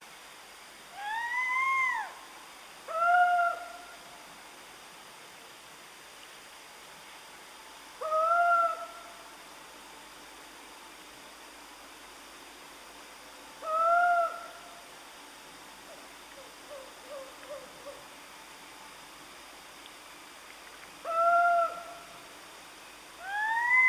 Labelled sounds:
Mottled Owl (Strix virgata)
- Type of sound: call, song
- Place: Doutor Pedrinho, Santa Catarina, Brazil
- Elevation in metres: 500
- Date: 2014-05-13 19:22